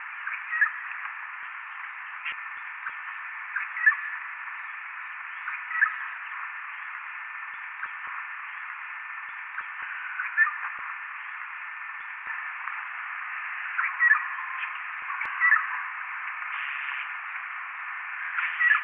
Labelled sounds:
Crested Drongo (Dicrurus forficatus)
- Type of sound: call
- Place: Moramanga, Toamasina, Madagascar
- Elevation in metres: 950
- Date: 2015-11-13 06:30